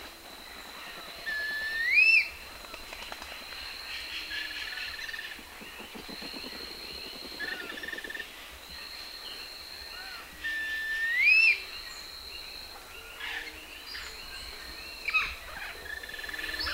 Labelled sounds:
Yucatan Flycatcher (Myiarchus yucatanensis)
- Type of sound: song
- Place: Tikal National Park, old airstrip, Peten, Guatemala
- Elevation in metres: 240
- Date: 2013-03-11 07:00
- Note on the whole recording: From a bird in low vine and scrub next to the old airstrip